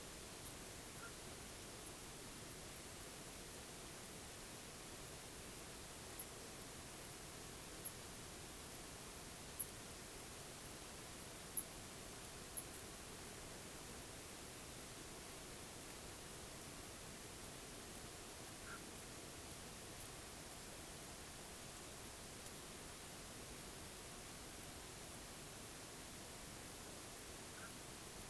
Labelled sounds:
Black-crowned Night Heron (Nycticorax nycticorax)
- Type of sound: nocturnal flight call
- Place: EIN Alta Garrotxa - Cingles de Gitarriu, Spain
- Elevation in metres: 1000
- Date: 2020-08-16 05:25
- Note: NFCGarrotxa2020. AM5. No sound filtering or any other modifications. Habitat: Mountain pass in open mixed eurosiberian forest